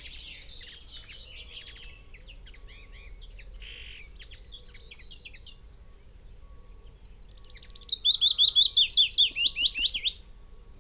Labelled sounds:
Willow Warbler (Phylloscopus trochilus)
- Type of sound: song